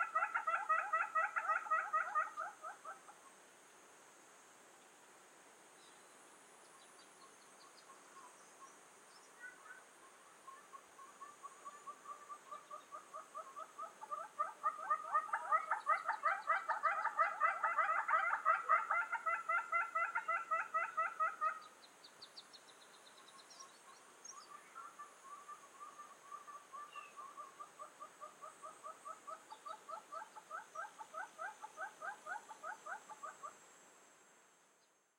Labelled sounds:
Western Red-billed Hornbill (Tockus kempi)
- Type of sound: song